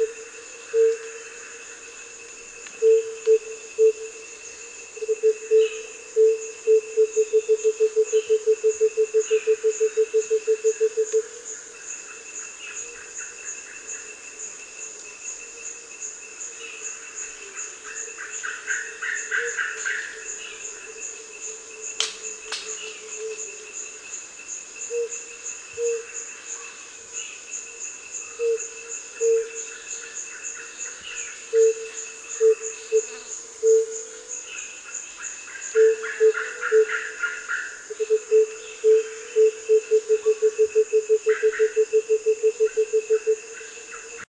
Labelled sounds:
Blue-headed Wood Dove (Turtur brehmeri)
- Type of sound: song